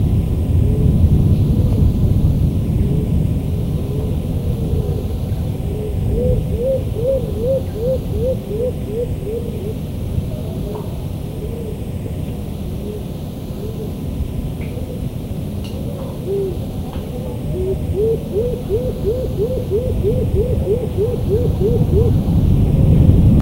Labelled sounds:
Orange-fronted Fruit Dove (Ptilinopus aurantiifrons)
- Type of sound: song